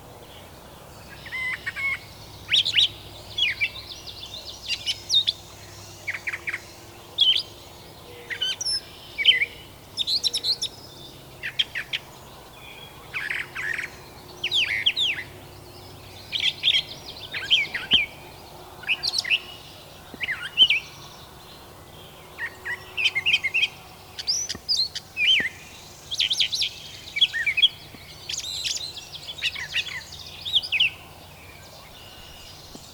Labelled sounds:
Brown Thrasher (Toxostoma rufum)
- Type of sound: song